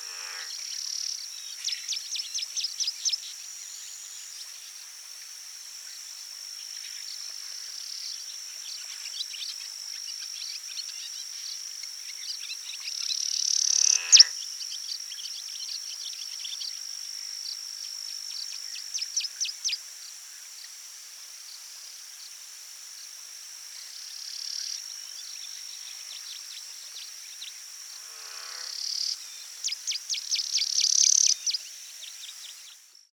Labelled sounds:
Winding Cisticola (Cisticola marginatus)